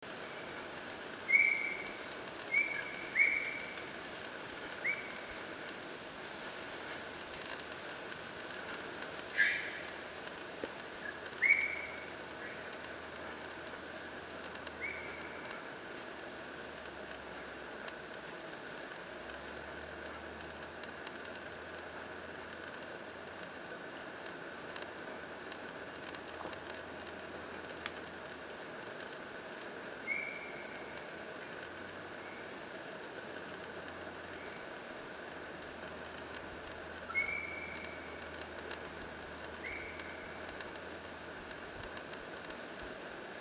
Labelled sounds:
Three-wattled Bellbird (Procnias tricarunculatus)
- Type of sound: call
- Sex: male
- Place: Olancho, Honduras
- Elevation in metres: 950
- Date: 2015-03-20 10:00